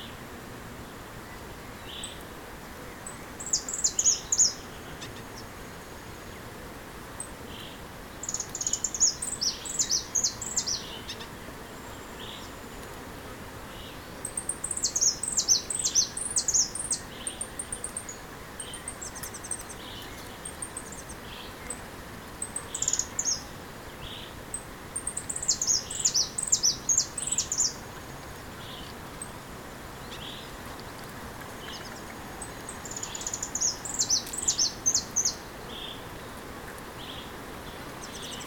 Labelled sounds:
Saffron Finch (Sicalis flaveola)
- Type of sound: song